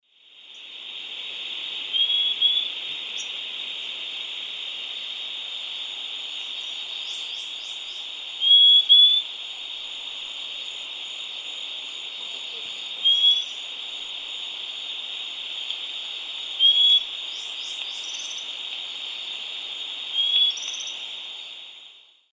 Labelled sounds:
Purple-throated Euphonia (Euphonia chlorotica)
- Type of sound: call
- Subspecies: taczanowskii
- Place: Zamora-Chinchipe: Río Mayo, Ecuador
- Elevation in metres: 700